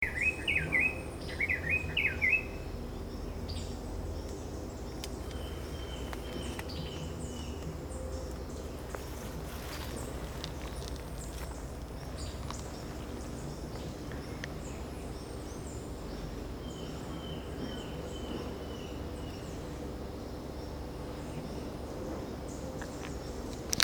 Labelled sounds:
White-breasted Wood Wren (Henicorhina leucosticta)
- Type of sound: song
- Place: Manizales, Caldas, Colombia
- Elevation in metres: 1400
- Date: 2018-01-22 15:30